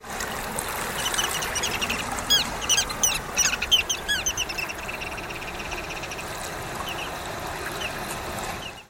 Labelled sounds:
Ruddy Turnstone (Arenaria interpres)
- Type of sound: call
- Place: Praia do Forte do Cão, Caminha, Viana do Castelo, Portugal
- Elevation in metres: 0
- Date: 2021-08-28 17:05